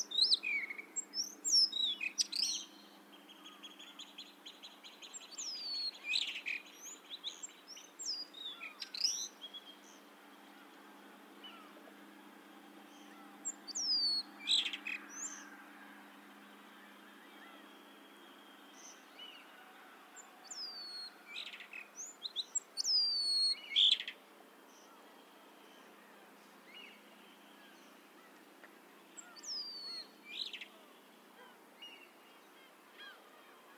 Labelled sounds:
Blue Rock Thrush (Monticola solitarius)
- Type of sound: song